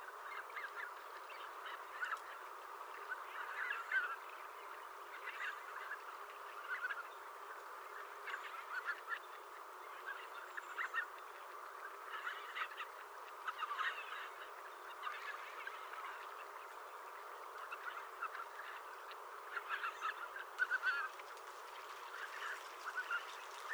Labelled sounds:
Canvasback (Aythya valisineria)
- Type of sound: call